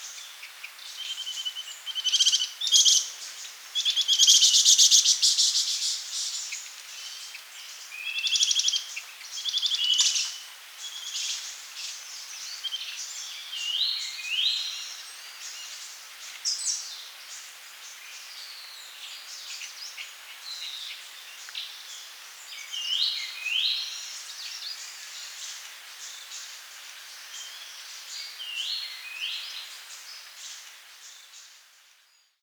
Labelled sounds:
Yunnan Fulvetta (Alcippe fratercula)